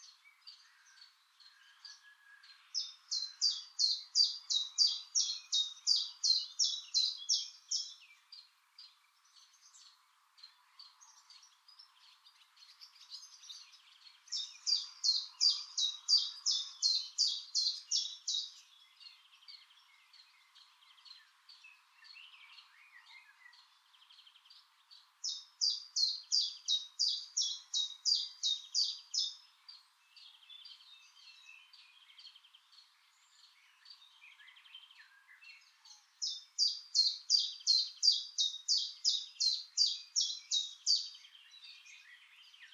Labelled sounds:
Common Chiffchaff (Phylloscopus collybita)
- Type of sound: song